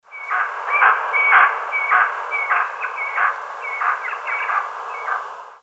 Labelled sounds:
Red-faced Guan (Penelope dabbenei)
- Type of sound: song
- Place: Los Toldos-Santa Victoria, Salta, Argentina
- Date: 1991-01-13